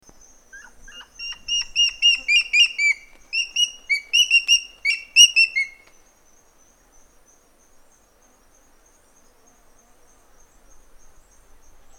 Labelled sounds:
Pale-billed Hornbill (Lophoceros pallidirostris)
- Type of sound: song
- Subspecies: neumanni
- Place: Dzalamyama, rocky ridge s of Forst Lodge, Central Region, Malawi
- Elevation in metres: 1400
- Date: 2015-11-26 17:38
- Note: Same bird as XC298545